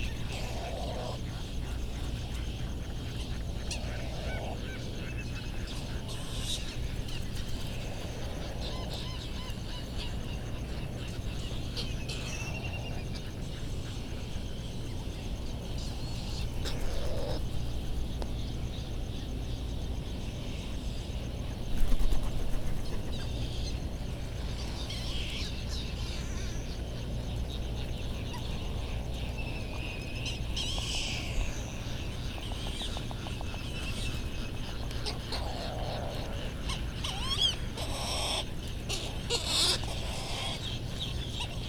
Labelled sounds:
Bonin Petrel (Pterodroma hypoleuca)